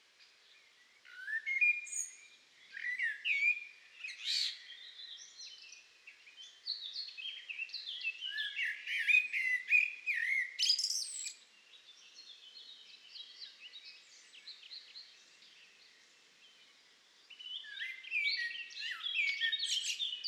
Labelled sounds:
Common Blackbird (Turdus merula)
- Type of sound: song